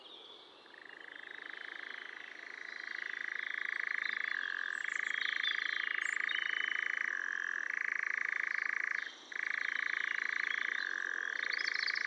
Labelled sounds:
European Nightjar (Caprimulgus europaeus)
- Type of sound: song
- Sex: male
- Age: adult
- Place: Arrondissement de Mons (near Mons), Hainaut, Wallonia, Belgium
- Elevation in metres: 60
- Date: 2023-05-29 22:00
- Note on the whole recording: HPF 1000 Hz -6dB, +6dB